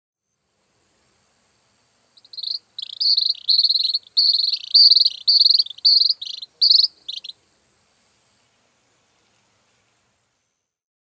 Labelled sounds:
Grey Kingbird (Tyrannus dominicensis)
- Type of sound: call
- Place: Flamingo Campground, Everglades National Park, Florida, United States
- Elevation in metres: 0
- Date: 2014-07-04 09:56
- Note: pair perched near each other in campground with very scattered trees